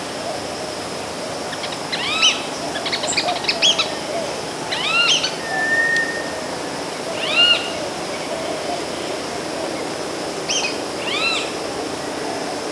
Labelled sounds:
Northern Scrub Flycatcher (Sublegatus arenarum)
- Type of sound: call
- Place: Chomes, Provincia de Puntarenas, Costa Rica
- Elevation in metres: 0
- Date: 2024-02-16 07:30